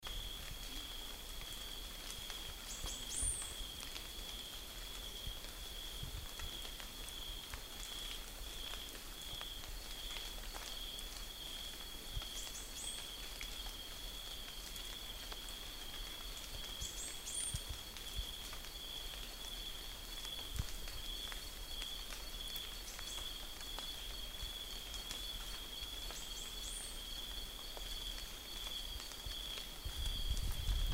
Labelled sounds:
Black-and-gold Tanager (Bangsia melanochlamys)
- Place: Las Tangaras. El Carmen. Choco, Colombia
- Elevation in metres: 1700
- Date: 2011-02-09 8:15